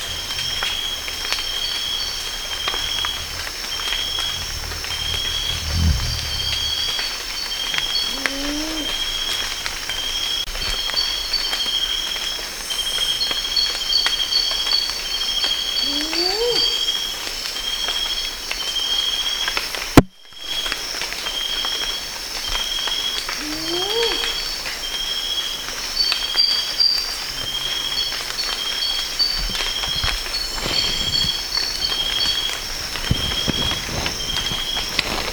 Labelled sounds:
Mottled Owl (Strix virgata)